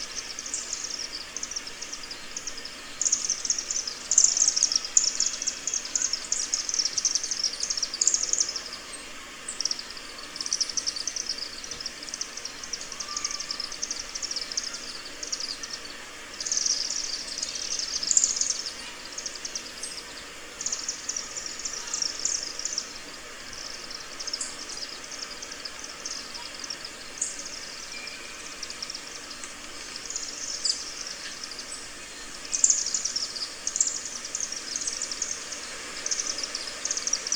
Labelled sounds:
Chimney Swift (Chaetura pelagica)
- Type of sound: call